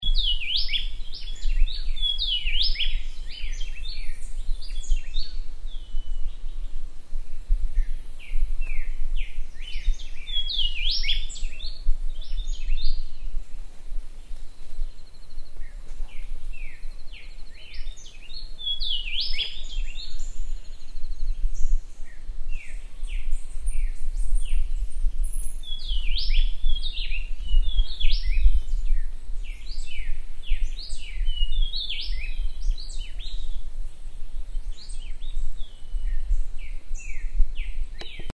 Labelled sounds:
Speckle-breasted Wren (Pheugopedius sclateri)
- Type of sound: song
- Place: Reserva Forestal Protectora (RFP) Cerro de Quininí, Tibacuy, Cundinamarca, Colombia
- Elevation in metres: 1600
- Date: 2014-01-12 06:40